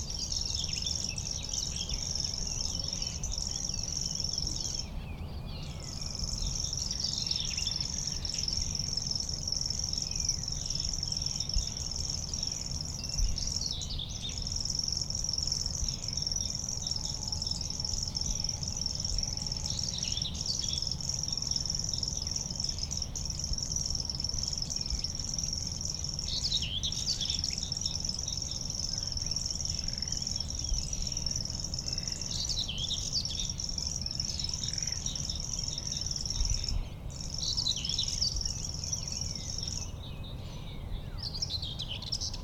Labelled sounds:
Common Grasshopper Warbler (Locustella naevia)
- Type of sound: song